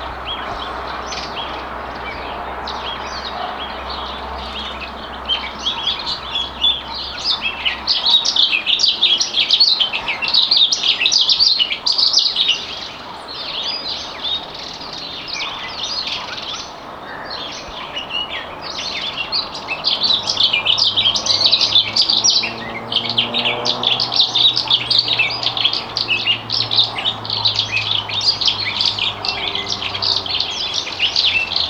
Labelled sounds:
Orange River White-eye (Zosterops pallidus)
- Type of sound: song